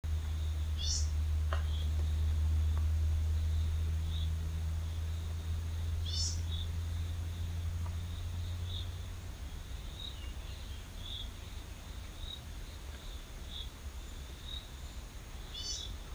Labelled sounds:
White-browed Gnatcatcher (Polioptila bilineata)
- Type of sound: call
- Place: Provincia de Puntarenas, Costa Rica
- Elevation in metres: 240
- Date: 2017-10-01 07:30